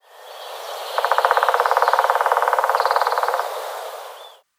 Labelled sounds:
Black Woodpecker (Dryocopus martius)
- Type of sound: drumming
- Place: Riesewohld, Dithmarschen, Schleswig-Holstein, Germany
- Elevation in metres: 55